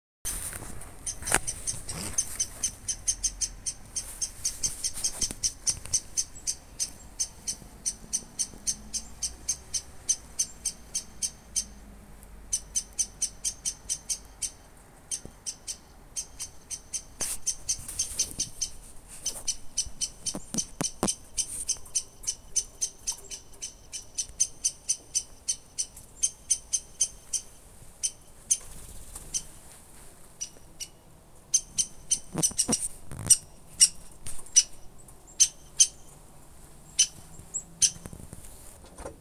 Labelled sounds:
Downy Woodpecker (Dryobates pubescens)
- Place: Les Laurentides Regional County Municipality (near Val-David), Laurentides, Quebec, Canada
- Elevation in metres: 400
- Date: 2022-10-30 17:30